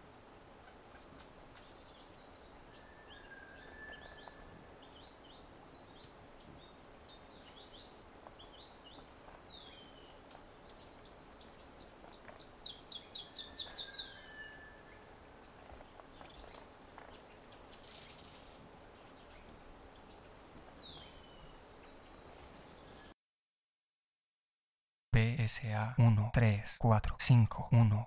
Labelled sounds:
Tyrian Metaltail (Metallura tyrianthina)